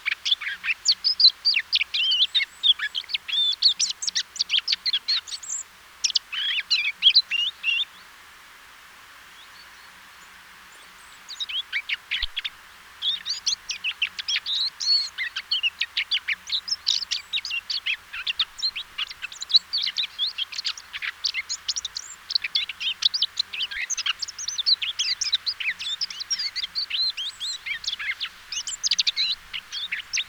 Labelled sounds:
Eurasian Blackcap (Sylvia atricapilla)
- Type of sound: subsong